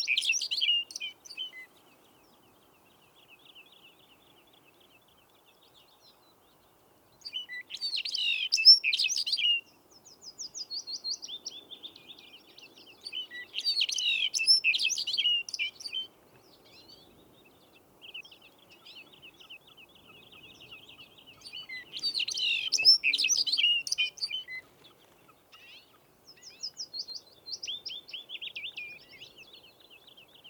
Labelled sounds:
Lapland Longspur (Calcarius lapponicus)
- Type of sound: song